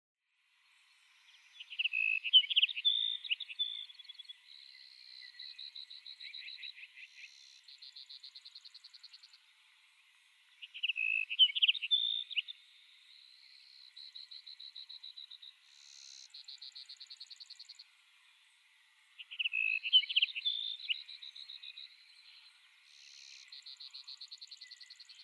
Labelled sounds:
Sagebrush Sparrow (Artemisiospiza nevadensis)
- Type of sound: song
- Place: Little Firehole Road, Flaming Gorge NRA, Wyoming, United States
- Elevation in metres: 2100
- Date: 2013-05-17 06:54
- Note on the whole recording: Sagebrush Sparrow